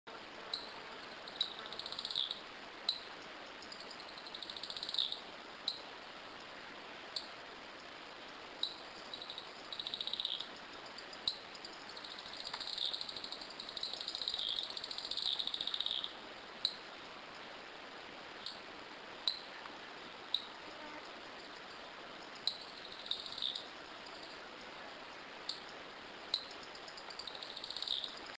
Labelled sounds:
Fork-tailed Flycatcher (Tyrannus savana)
- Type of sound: call, song
- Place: Eldorado, Mato Grosso do Sul state, Brazil
- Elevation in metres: 340
- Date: 2007-10-11 16:15